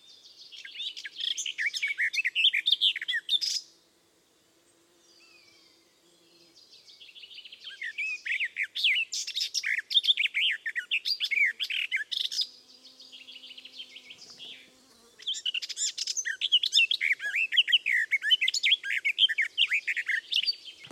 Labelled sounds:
Garden Warbler (Sylvia borin)
- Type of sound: song